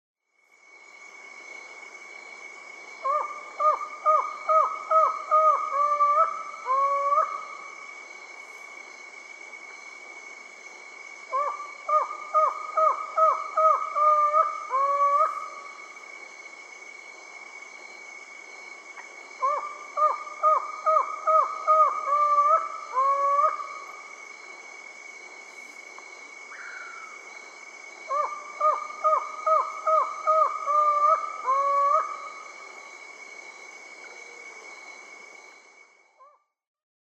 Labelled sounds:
Slaty-backed Forest Falcon (Micrastur mirandollei)
- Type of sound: song
- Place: Senador Guiomard, Acre, Brazil
- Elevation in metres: 180
- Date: 2013-07-15 18:00